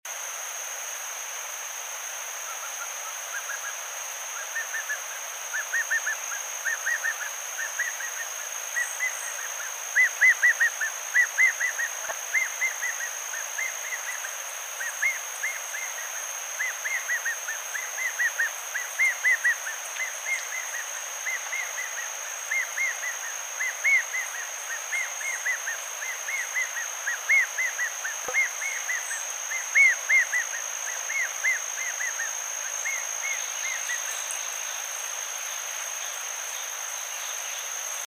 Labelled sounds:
Ornate Hawk-Eagle (Spizaetus ornatus)
- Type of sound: song
- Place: Ribeirão Quati, Parque Nacional da Serra do Itajaí, Indaial, Santa Catarina, Brazil
- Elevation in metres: 600
- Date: 2009-04-17